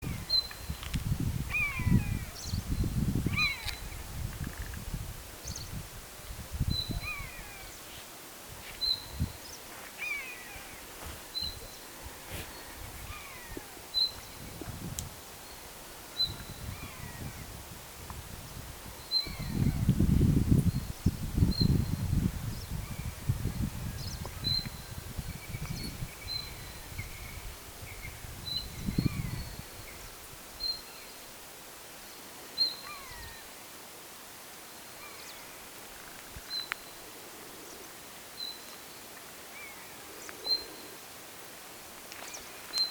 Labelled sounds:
Common Buzzard (Buteo buteo)
- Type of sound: flight call
- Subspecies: menetriesi
- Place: Abchasia, Pizunda, Georgia
- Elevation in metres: 80
- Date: 2014-08-22 07:00